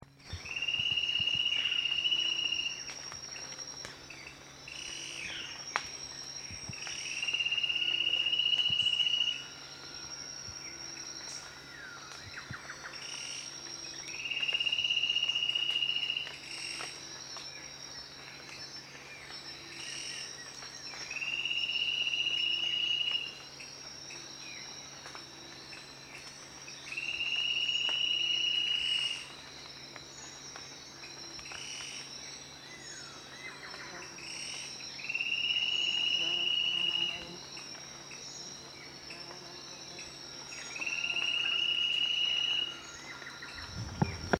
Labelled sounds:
Trilling Gnatwren (Ramphocaenus melanurus)
- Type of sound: song
- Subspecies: amazonum
- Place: Parauapebas, Para, Brazil
- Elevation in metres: 440
- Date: 2020-02-29 07:00